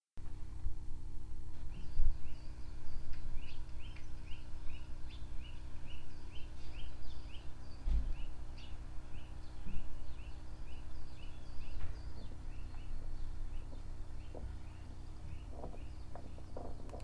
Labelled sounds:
Eurasian Nuthatch (Sitta europaea)
- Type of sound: call
- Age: adult
- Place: Great Britain (near Warminster), Wiltshire, England, United Kingdom
- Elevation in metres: 110
- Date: 2021-03-25 10:00